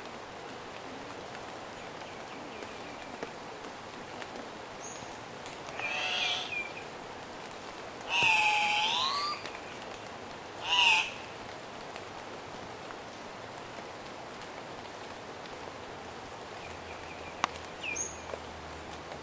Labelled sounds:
Andean Cock-of-the-rock (Rupicola peruvianus)
- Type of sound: call